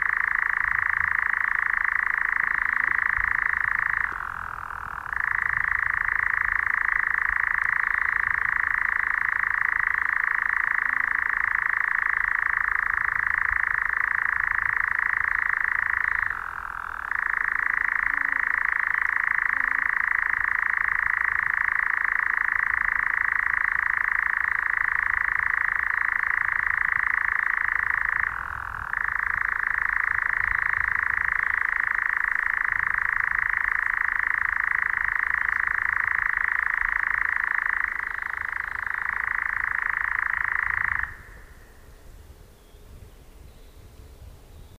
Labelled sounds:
European Nightjar (Caprimulgus europaeus)